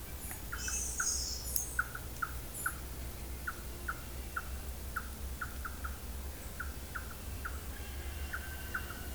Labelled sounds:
Mountain Trogon (Trogon mexicanus)
- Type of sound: call
- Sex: male
- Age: adult
- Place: Zoológico de San José, San Cristóbal de las Casas, Chiapas, Mexico
- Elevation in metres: 2400
- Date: 2021-08-30 08:48